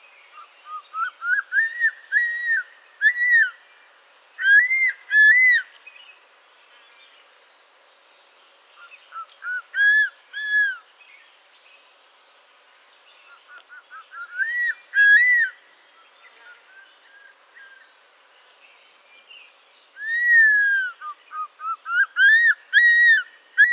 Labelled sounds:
Crested Serpent Eagle (Spilornis cheela)
- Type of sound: flight call